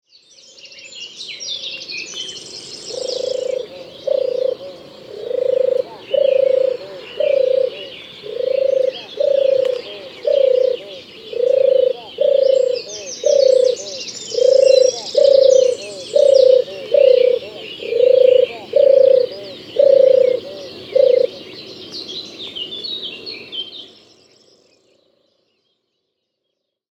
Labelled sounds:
European Turtle Dove (Streptopelia turtur)
- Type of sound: song
- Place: near Sainte-Colombe, Côte-d'Or, Bourgogne-Franche-Comté, France
- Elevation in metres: 460
- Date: 2020-05-09 09:16